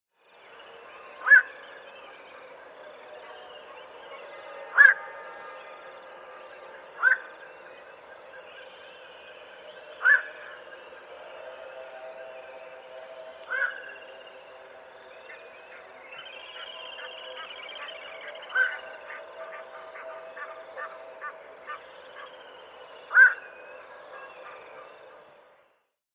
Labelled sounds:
Black-crowned Night Heron (Nycticorax nycticorax)